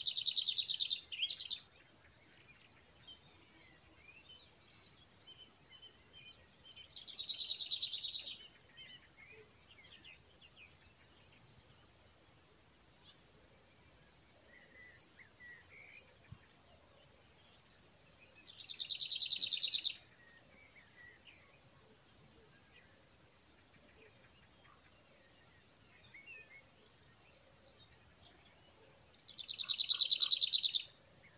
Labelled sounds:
Lesser Whitethroat (Curruca curruca)
- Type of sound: song